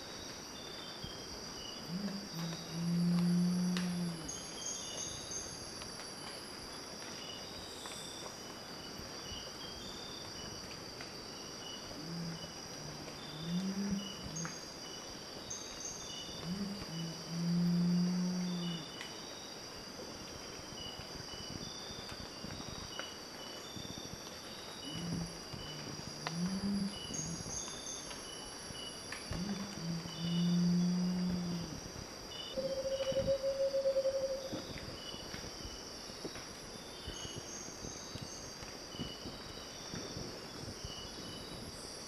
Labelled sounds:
Nocturnal Curassow (Nothocrax urumutum)
- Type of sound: song